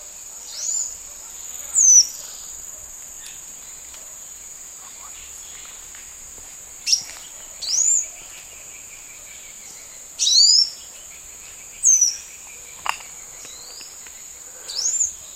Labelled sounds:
Ruby-cheeked Sunbird (Chalcoparia singalensis)
- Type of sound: call
- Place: Air Hitam Dalum, Perak, Malaysia
- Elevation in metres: 20
- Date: 2013-09-01 11:00